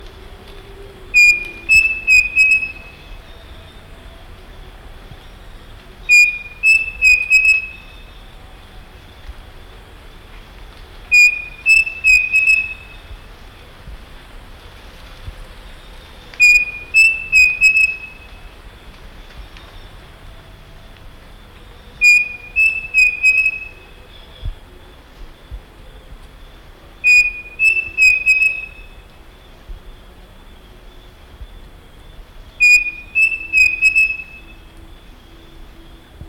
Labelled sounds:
Pavonine Cuckoo (Dromococcyx pavoninus)
- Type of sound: song
- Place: La Azulita road, Merida, Venezuela
- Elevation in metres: 1200
- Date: 1995-02-26 09:00
- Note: ID certainty 100%. (Archiv. tape 15 side A track 44 seq. A)